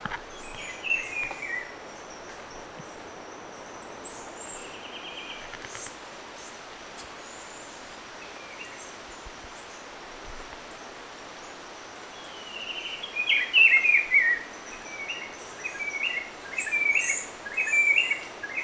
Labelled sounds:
Black-billed Peppershrike (Cyclarhis nigrirostris)
- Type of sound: song
- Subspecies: atrirostris
- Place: Reserva Natural río Ñambí, Vereda el Barro, Altaquer, Barbacoas, Nariño., Colombia
- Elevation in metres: 1300
- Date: 2014-01-20 11:01
- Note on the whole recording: One bird in subcanopy in perifery of mixed flock, may be in vocal interaction with Henicorhina leucophrys (00:46). Distance: 25 m to mic. ID accurancy: 90%. Habitat: Low montane rain forest. Code: NAMBI _1360. TASCAM DR 100 MKII with Sennheiser ME 66